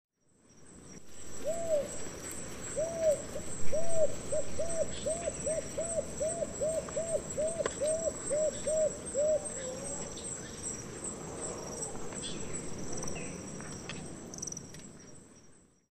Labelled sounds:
Crimson-crowned Fruit Dove (Ptilinopus porphyraceus)
- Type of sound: song
- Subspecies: porphyraceus
- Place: Fiji Caqalai Island, Fiji
- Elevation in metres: 1
- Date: 2012-06-08 17:00